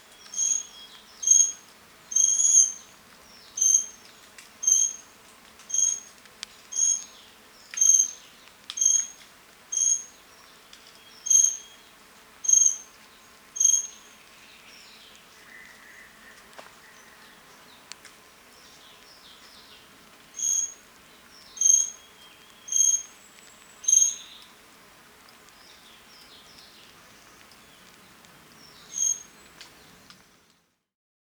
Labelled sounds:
Rufous Sibia (Heterophasia capistrata)
- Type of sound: call